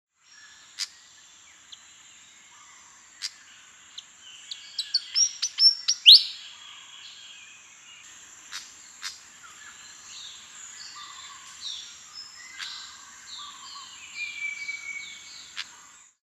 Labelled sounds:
Malaysian Pied Fantail (Rhipidura javanica)
- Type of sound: call, song
- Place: Kuala Selangor, Selangor, Malaysia
- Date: 2014-06-08 10:00